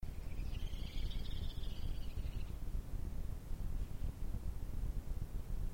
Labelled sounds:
Little Grebe (Tachybaptus ruficollis)
- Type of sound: song
- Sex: female, male
- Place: Lake Elementaita, Kenya
- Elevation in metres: 1800
- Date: 2014-09-14 07:30